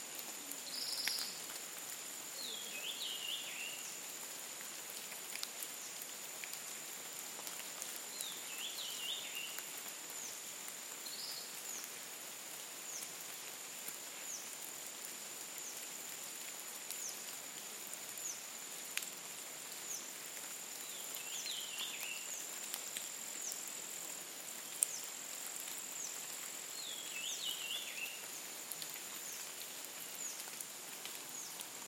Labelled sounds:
Brown-cheeked Fulvetta (Alcippe poioicephala)